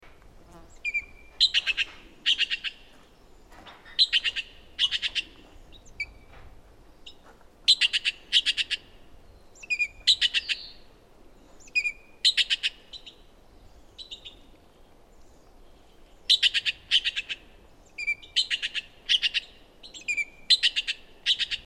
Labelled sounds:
Red-billed Blue Magpie (Urocissa erythroryncha)
- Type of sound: call
- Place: Mahesh khan, India
- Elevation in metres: 1700
- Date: 2016-03-11 09:00